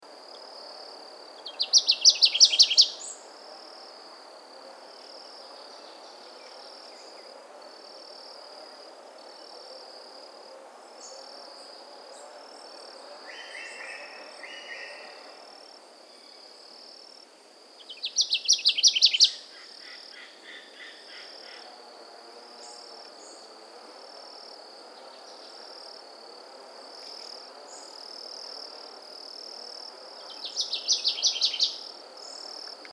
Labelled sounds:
Papuan Scrubwren (Aethomyias papuensis)
- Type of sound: song
- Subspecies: buergersi
- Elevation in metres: 2800
- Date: 2013-07-23 15:13